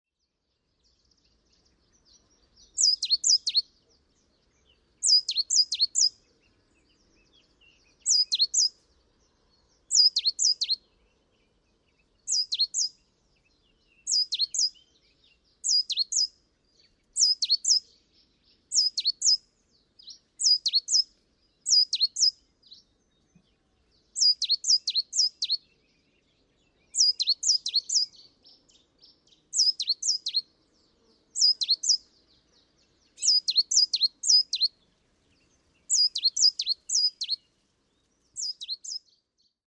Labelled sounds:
African Blue Tit (Cyanistes teneriffae)
- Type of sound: song
- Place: Tenerife (near Los Silos), Santa Cruz de Tenerife, Canarias, Spain
- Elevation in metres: 1000
- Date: 2020-02-19 09:00